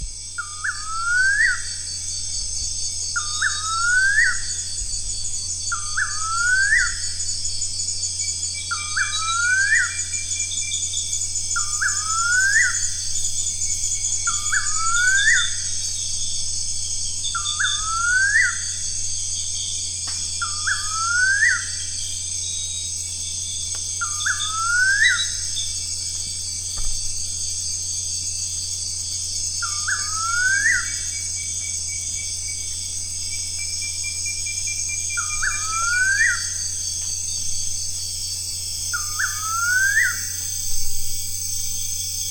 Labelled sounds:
Silky-tailed Nightjar (Antrostomus sericocaudatus)
- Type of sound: song
- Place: Manu Wildlife Centre, Madre de Dios, Peru
- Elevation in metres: 350
- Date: 2006-08-05 20:05
- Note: Habitat: Terra Firme. Weather: Clear. Perch height: 5m. Distance to observer: 12m. Id-ed by: Voice. Sex of main vocalizer: ?. Number vocalizing: 1